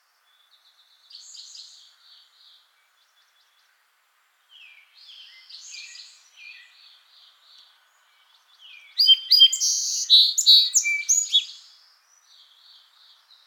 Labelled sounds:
Song Sparrow (Melospiza melodia)
- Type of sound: song